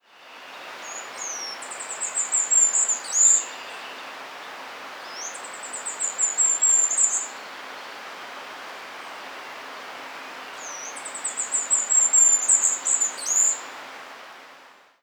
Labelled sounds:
Madeira Firecrest (Regulus madeirensis)
- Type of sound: song
- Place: Nogueira, Parque Natural do Ribeiro Frio, Madeira, Portugal
- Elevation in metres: 460
- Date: 2016-04-29 12:15